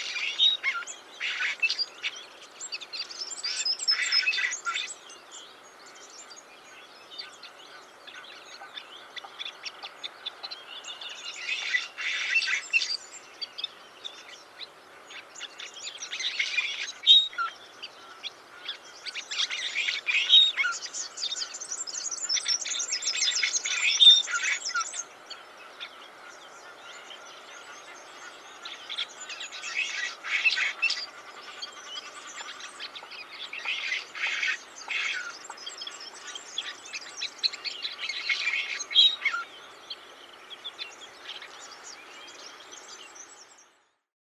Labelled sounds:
Cape Sugarbird (Promerops cafer)
- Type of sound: song